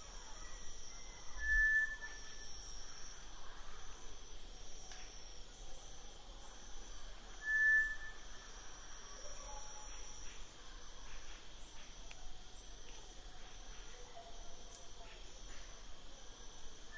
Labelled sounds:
Bartlett's Tinamou (Crypturellus bartletti)
- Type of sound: song